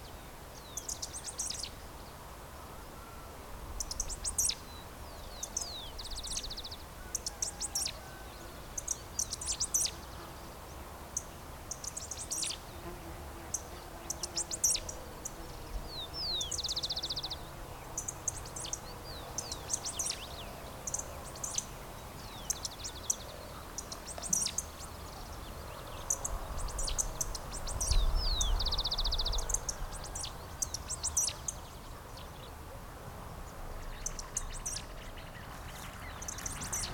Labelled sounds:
Pampa Finch (Embernagra platensis)